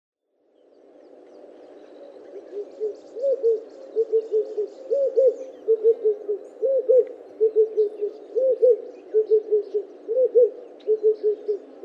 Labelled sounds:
Red-eyed Dove (Streptopelia semitorquata)
- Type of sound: song
- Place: Cheetah Inn area, Hoedspruit, Limpopo, South Africa
- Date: 2013-02-11 06:00